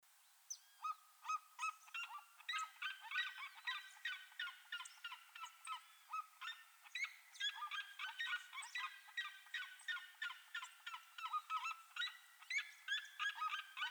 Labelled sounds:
Red-legged Seriema (Cariama cristata)
- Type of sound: alarm call
- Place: Doctor Manuel Belgrano, Jujuy, Argentina
- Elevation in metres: 1400
- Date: 2017-06-22 12:30
- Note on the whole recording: Grabado con móvil SAMSUNG A5 - 6